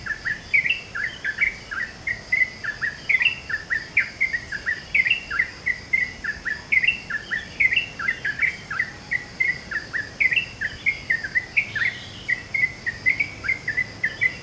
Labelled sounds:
Yellow-vented Bulbul (Pycnonotus goiavier)
- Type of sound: song
- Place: Kecamatan Sukaraja, Kabupaten Bogor, Jawa Barat, Indonesia
- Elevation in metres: 240
- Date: 2023-06-15 05:30